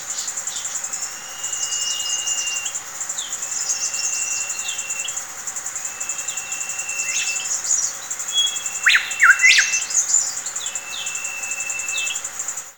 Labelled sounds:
Solomons Monarch (Symposiachrus barbatus)
- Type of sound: song
- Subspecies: barbatus
- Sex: male
- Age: adult
- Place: Mt. Balbi, Autonomous Region of Bougainville, Papua New Guinea
- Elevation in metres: 1293
- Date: 2022-11-05 06:37